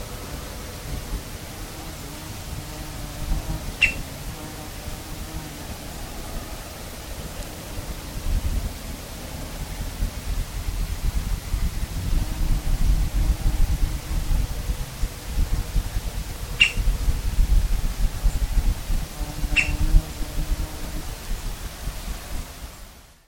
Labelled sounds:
Syrian Woodpecker (Dendrocopos syriacus)
- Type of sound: call